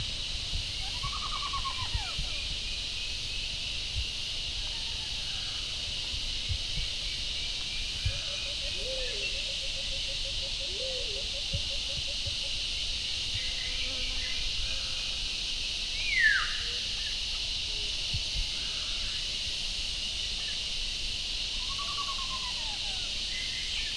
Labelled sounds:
Philippine Trogon (Harpactes ardens)
- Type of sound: song
- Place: Anda (near Guindulman), Bohol, Central Visayas, Philippines
- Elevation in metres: 140
- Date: 2023-05-12 07:30